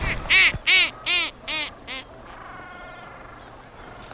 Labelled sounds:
South Polar Skua (Stercorarius maccormicki)
- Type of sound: call
- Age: adult
- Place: Cuverville Island, Antarctic Peninsula, Antarctica
- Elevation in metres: 0
- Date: 2017-01-17 12:00